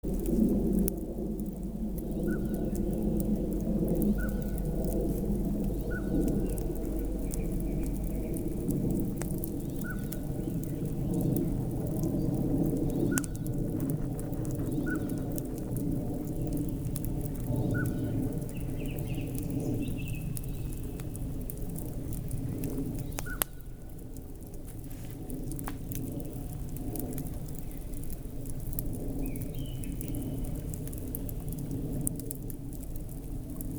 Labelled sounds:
Northern Pintail (Anas acuta)
- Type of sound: call
- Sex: male
- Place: Surgutsky District, Khanty-Mansiyskiy avtonomnyy okrug, Russian Federation
- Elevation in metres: 70
- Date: 2018-05-28 19:00